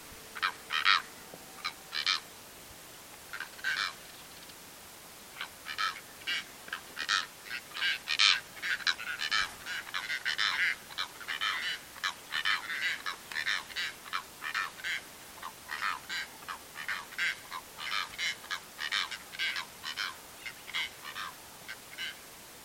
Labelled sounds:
Blue Korhaan (Eupodotis caerulescens)
- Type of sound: call
- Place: Cradock, Stormberg District, Eastern Cape, South Africa
- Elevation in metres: 1000
- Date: 2019-04-21 10:00